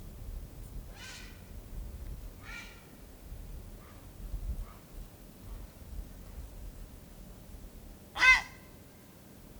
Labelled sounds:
Grey Heron (Ardea cinerea)
- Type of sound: nocturnal flight call
- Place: Sant'Agata bolognese, Città Metropolitana di Bologna, Emilia-Romagna, Italy
- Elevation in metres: 20
- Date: 2020-11-08 02:30